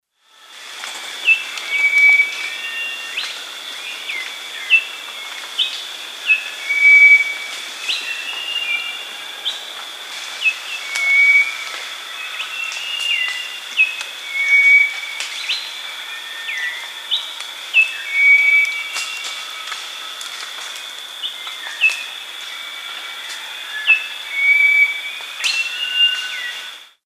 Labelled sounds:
Pale-breasted Illadopsis (Illadopsis rufipennis)
- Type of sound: song
- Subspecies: rufipennis
- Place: Zimmerman Plot, Kakamega Forest, Kenya
- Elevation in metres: 1625
- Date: 2012-02-29 6:30